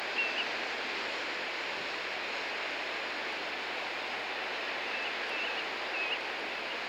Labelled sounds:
Common Ringed Plover (Charadrius hiaticula)
- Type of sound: nocturnal flight call
- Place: Île-de-Sein, Finistère, Bretagne, France
- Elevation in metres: 0
- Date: 2019-10-06 01:00